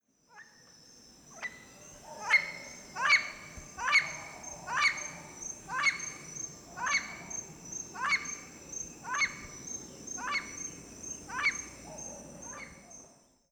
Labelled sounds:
Yellow-naped Amazon (Amazona auropalliata)
- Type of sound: flight call
- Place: Cerro Lodge, Tarcoles, Puntarenas, Costa Rica
- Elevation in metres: 70
- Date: 2017-11-19 17:30
- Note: SennheiserME66-K6/ZOOM H2n ; High Pass Filter 200Hz 6db